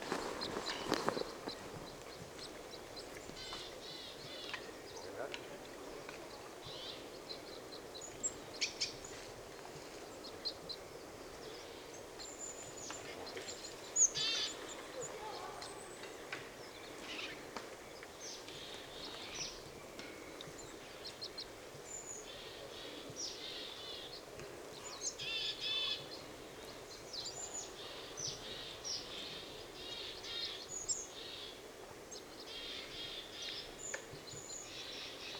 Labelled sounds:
Red Crossbill (Loxia curvirostra)
- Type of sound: flight call
- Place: Ikh-Uul, Zavkhan, Mongolia
- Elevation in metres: 2200
- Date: 2022-09-07 14:00